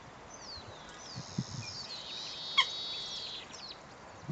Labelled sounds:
Yellow-hooded Blackbird (Chrysomus icterocephalus)
- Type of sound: call
- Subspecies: bogotensis
- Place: Universidad Pedagógica Nacional, Sede Valmaría, Bogotá, Colombia
- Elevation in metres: 2600
- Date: 2016-06-07 10:00